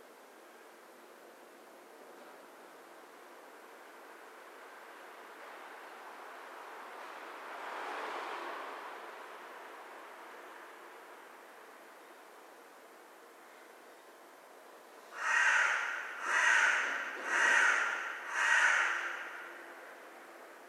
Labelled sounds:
Hooded Crow (Corvus cornix)